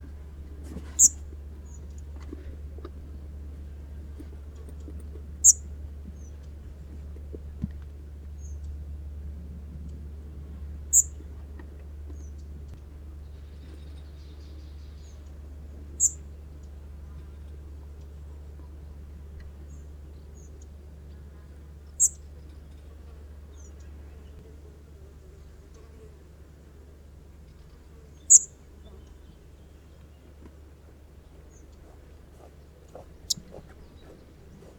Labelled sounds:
Spotted Flycatcher (Muscicapa striata)
- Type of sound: call
- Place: Cala Moresca, Monte Argentario, Grosseto, Italy
- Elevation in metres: 200
- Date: 2010-07-20 05:00
- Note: perched on the top of a roof